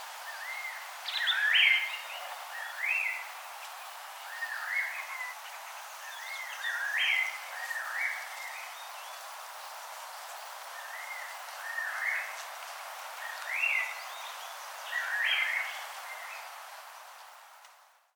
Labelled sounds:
Assam Laughingthrush (Trochalopteron chrysopterum)
- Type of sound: song